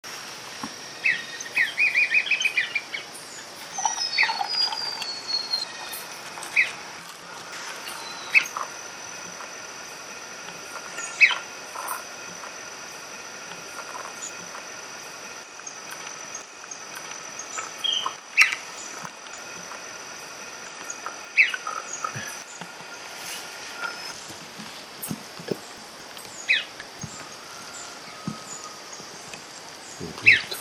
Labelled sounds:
Black-capped Piprites (Piprites pileata)
- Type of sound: song
- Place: São Francisco de Paula, FLONA, Rio Grande do Sul, Brazil
- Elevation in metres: 900
- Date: 2018-03-05 09:48